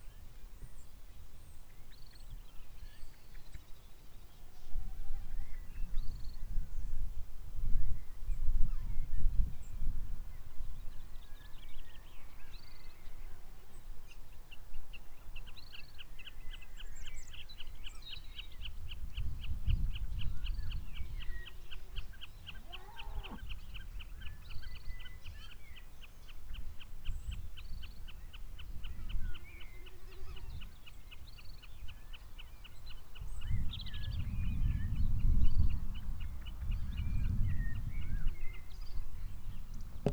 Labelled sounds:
Common Snipe (Gallinago gallinago)